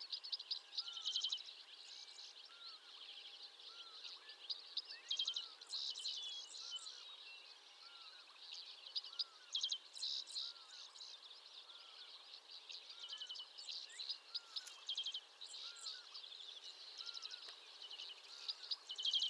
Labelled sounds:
Common Poorwill (Phalaenoptilus nuttallii)
- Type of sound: song
- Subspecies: nuttallii
- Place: Tallgrass Prairie National Preserve, Chase County, Kansas, United States
- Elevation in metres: 350
- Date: 2023-05-24 05:23